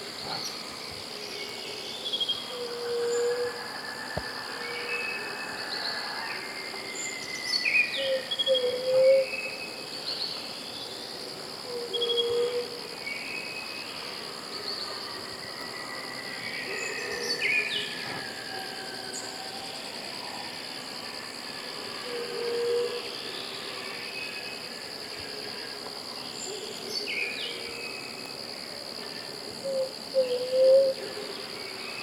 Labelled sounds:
White-tipped Dove (Leptotila verreauxi)
- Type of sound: song